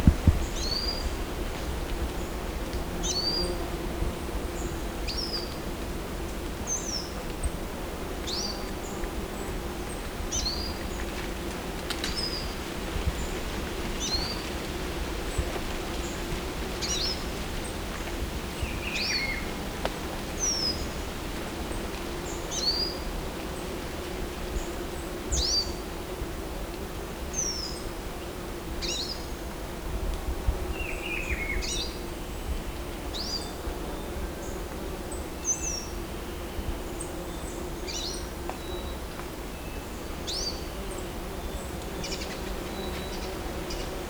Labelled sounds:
Olivaceous Siskin (Spinus olivaceus)
- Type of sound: call, song
- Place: Trocha Mono, Reserva Abra Patricia-Alto Nieva, Amazonas, Peru
- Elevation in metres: 2300
- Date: 2022-11-15 07:00